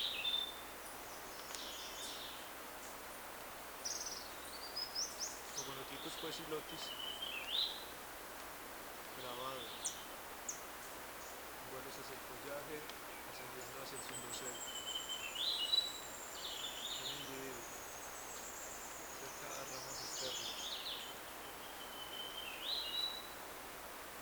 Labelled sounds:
Russet-crowned Warbler (Myiothlypis coronata)
- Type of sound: song